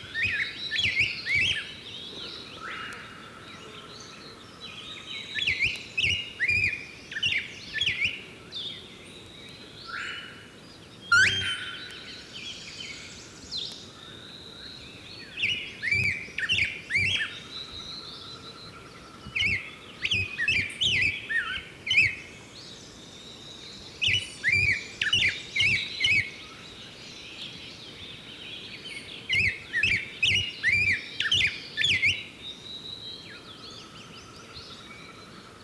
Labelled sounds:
Golden Grosbeak (Pheucticus chrysogaster)
- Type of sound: song